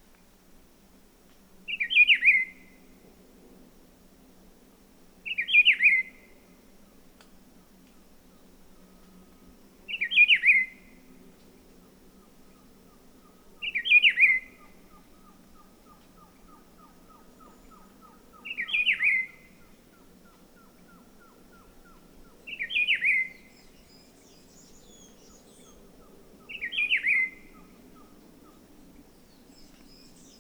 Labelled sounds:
Rufous-browed Peppershrike (Cyclarhis gujanensis)